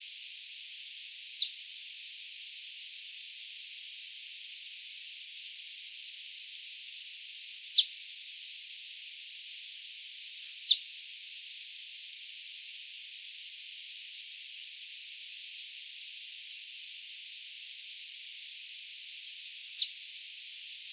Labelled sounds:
Marsh Tit (Poecile palustris)
- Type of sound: call
- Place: Siebentischwald, Augsburg, Bavarian Swabia, Bavaria, Germany
- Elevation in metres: 500
- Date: 2014-12-16 09:30